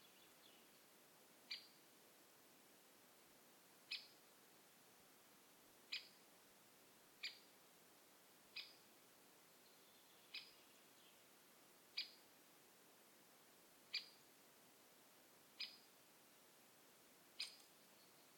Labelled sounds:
Great Spotted Woodpecker (Dendrocopos major)
- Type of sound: call